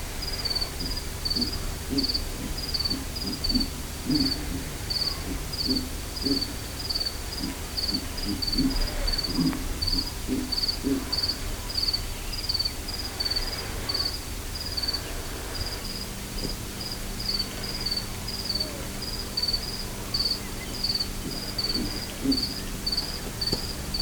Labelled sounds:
Verreaux's Eagle-Owl (Bubo lacteus)
- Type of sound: call